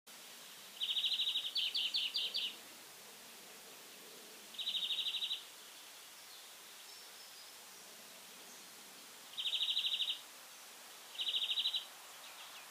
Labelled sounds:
European Greenfinch (Chloris chloris)
- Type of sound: song
- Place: refugio de la serpiente, estepa, Sevilla, Andalucía, Spain
- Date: 2015-06-13